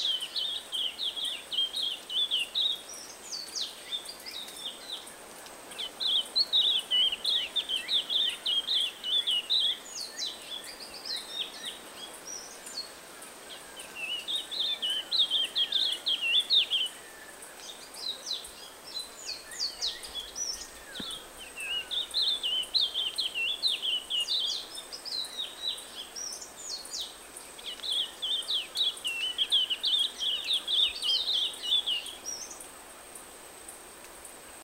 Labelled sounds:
Malagasy White-eye (Zosterops maderaspatanus)
- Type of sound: song